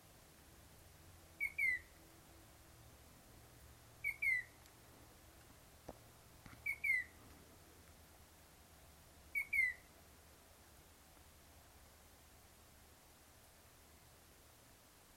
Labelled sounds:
Bolivian Antpitta (Grallaria cochabambae)
- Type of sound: song